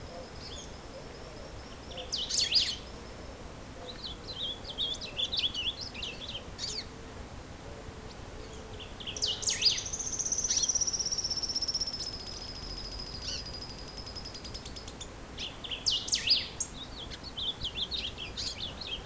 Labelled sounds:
Golden-billed Saltator (Saltator aurantiirostris)
- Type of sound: song
- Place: Mina Clavero, Córdoba, Argentina
- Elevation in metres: 1000
- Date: 2021-10-09 16:45